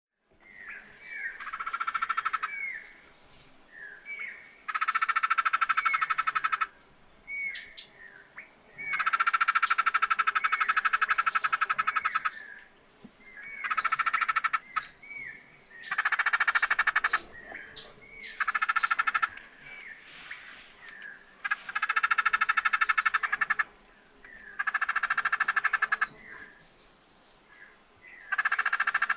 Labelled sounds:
Dusky Spinetail (Synallaxis moesta)
- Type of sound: song
- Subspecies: brunneicaudalis
- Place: Wildsumaco, 5km NW Guagua Sumaco, Napo, Ecuador
- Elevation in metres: 1450
- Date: 2011-01-31 7:40
- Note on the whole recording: Natural vocalization. Grassy habitat at forest edge